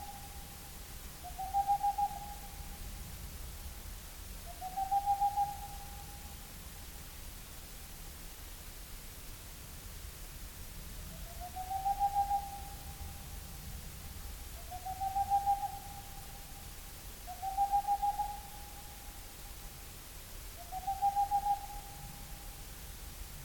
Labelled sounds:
Boreal Owl (Aegolius funereus)
- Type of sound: song